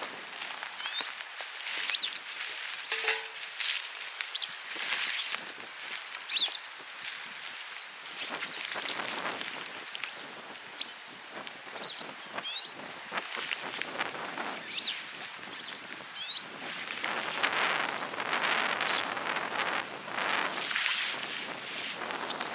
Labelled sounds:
Western Yellow Wagtail (Motacilla flava)
- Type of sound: call